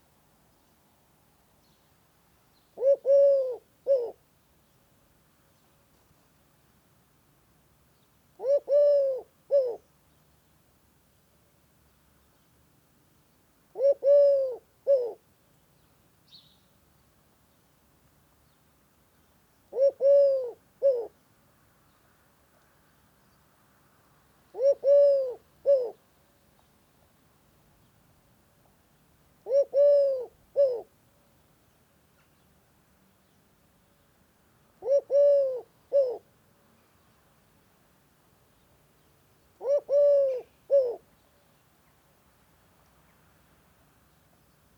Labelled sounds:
Eurasian Collared Dove (Streptopelia decaocto)
- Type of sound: song